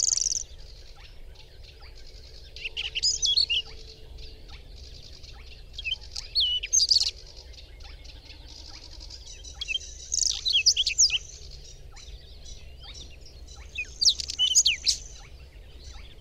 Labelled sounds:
Whinchat (Saxicola rubetra)
- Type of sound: song